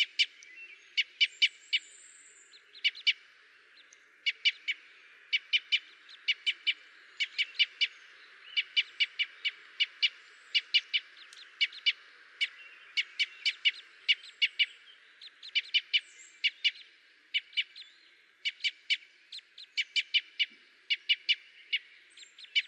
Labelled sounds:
Red Crossbill (Loxia curvirostra)